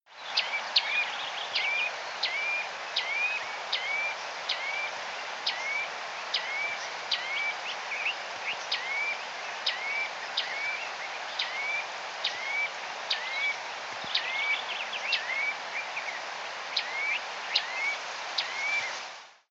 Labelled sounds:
Red-faced Cisticola (Cisticola erythrops)
- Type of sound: call
- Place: Cultivated lands at edge of Rusitu Forest, adjacent to Rusitu River, nr Chipinge, Manica Province, Zimbabwe
- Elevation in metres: 380
- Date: 1993-01-12 10:00
- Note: Bird calling in secondary vegetation growing amidst subsistence cultivation, near strong-flowing river. Original analogue recording converted to digital. Recording modified slightly, using high pass and low pass filtering, as well as slight amplification